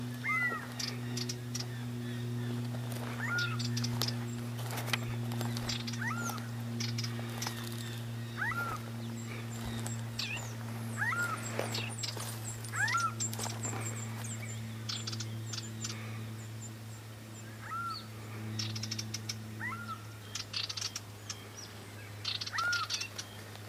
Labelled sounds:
Barred Antshrike (Thamnophilus doliatus)
- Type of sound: call
- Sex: male
- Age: adult
- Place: Taquaral de Goiás, Taquaral de Goiás, Goiás, Brazil
- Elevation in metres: 750
- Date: 2023-11-02 7:41
- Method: in the hand